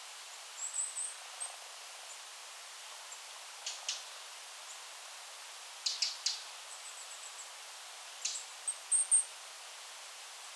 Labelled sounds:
Goldcrest (Regulus regulus)